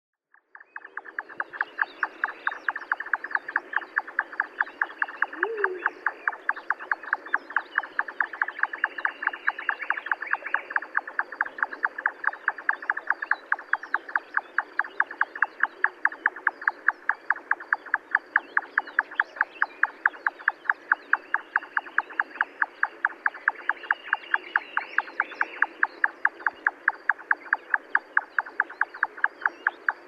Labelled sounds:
Swamp Nightjar (Caprimulgus natalensis)
- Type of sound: song
- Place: Nyachisala Forest, Kakoma, Mwinilunga, Northwestern Province, Zambia
- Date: 2019-09-18 19:00